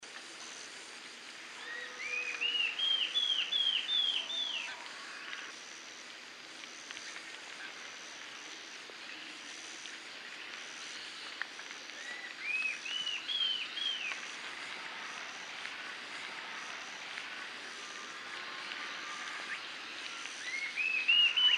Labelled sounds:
Olivaceous Woodcreeper (Sittasomus griseicapillus)
- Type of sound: song
- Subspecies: amazonus
- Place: Igarapé Santa Rosa, Santa Rosa do Purus, Acre, Brazil
- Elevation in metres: 200
- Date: 2008-08-07 17:45
- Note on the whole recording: DCB 630-8, after imitation